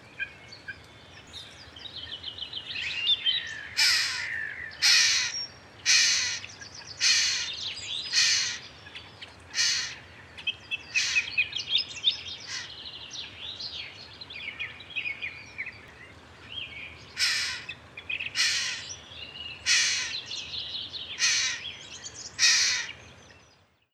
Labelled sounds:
Common Snipe (Gallinago gallinago)
- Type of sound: song